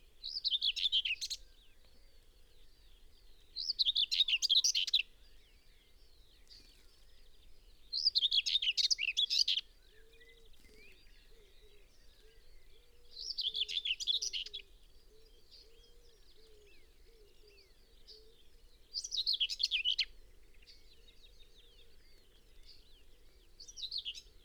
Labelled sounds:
Common Whitethroat (Curruca communis)
- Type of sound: song